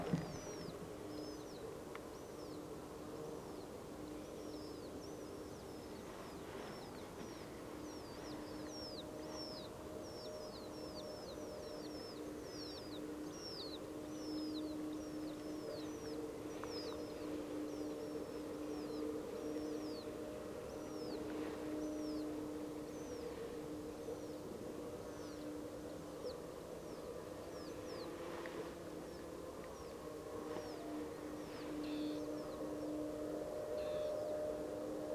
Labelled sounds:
Montagu's Harrier (Circus pygargus)
- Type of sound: begging call, call
- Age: juvenile
- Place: Vouneuil-sur-Vienne, Vienne, Nouvelle-Aquitaine, France
- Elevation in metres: 130
- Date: 2018-08-28 09:30
- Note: 3 juveniles